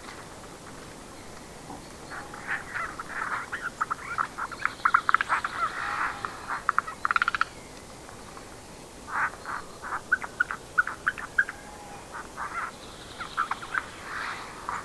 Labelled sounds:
Eurasian Jay (Garrulus glandarius)